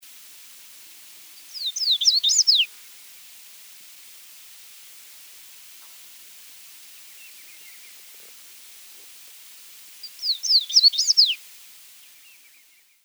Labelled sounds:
Yellow-bellied Seedeater (Sporophila nigricollis)
- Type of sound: song
- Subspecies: nigricollis
- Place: Lençóis, BA. Capitinga, Brazil
- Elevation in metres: 550
- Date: 1999-05-08 10:30